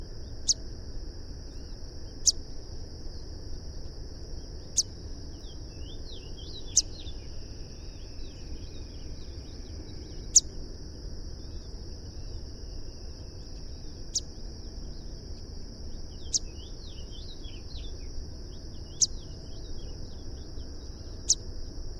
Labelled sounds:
American Yellow Warbler (Setophaga aestiva)
- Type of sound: call
- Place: Minatitlan, refineria de SAnta Alejandrina, Veracruz, Mexico
- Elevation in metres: 40
- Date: 2016-02-26 08:00
- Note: wiltronics